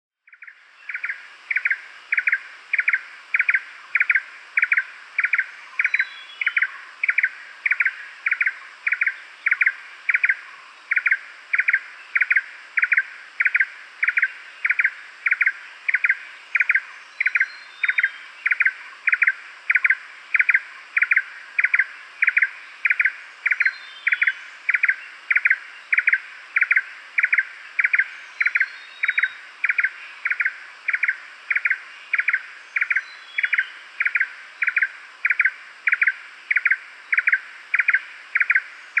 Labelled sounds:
Blue-eared Barbet (Psilopogon duvaucelii)
- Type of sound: song
- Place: Base of new road to Fraser's Hill. The Gap, Pahang, Malaysia
- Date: 2014-05-28 09:30